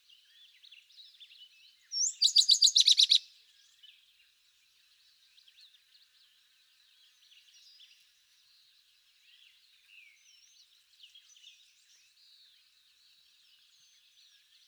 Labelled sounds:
Oaxaca Sparrow (Aimophila notosticta)
- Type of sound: song